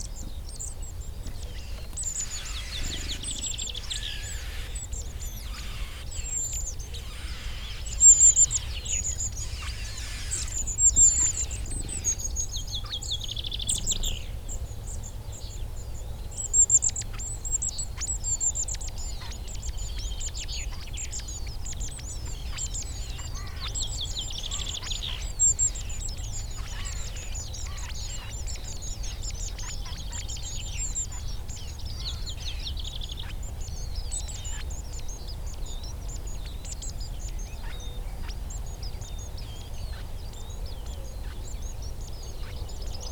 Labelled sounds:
Long-tailed Tit (Aegithalos caudatus)
- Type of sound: begging call, call, flight call
- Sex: female, male
- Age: juvenile
- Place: Ryedale District (near Helperthorpe), North Yorkshire, England, United Kingdom
- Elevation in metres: 80
- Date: 2012-05-21 06:56
- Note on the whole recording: Long-tailed tit nest soundscape ... not filtered ... parabolic ... background noise